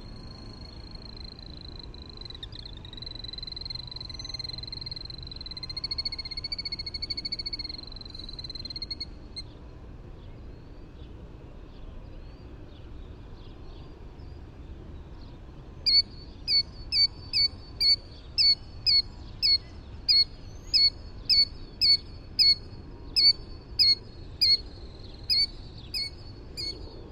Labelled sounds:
Killdeer (Charadrius vociferus)
- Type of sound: alarm call